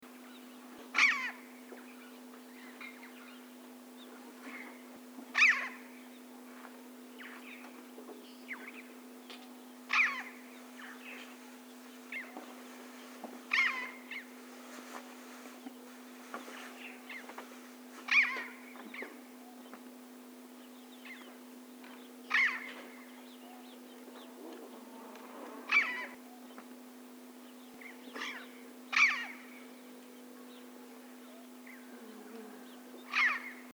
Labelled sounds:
Red-billed Chough (Pyrrhocorax pyrrhocorax)
- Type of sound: call
- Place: Mongonmorit, Tov, Mongolia
- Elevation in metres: 2000
- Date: 2013-05-09 05:40